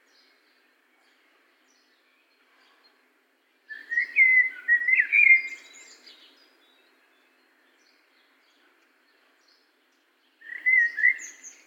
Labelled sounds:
Common Blackbird (Turdus merula)